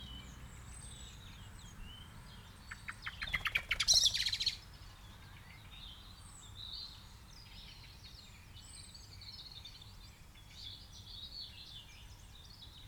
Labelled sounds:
Common Blackbird (Turdus merula)
- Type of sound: alarm call, call
- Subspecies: merula
- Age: adult
- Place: Ryedale District, (near Helperthorpe), North Yorkshire, England, United Kingdom
- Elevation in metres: 80
- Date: 2020-01-25 07:57
- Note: Blackbird call ... Rode lavaliers to LS 14 ... not filtered ... background noise ... lavs clipped to twigs ... taken from extended recording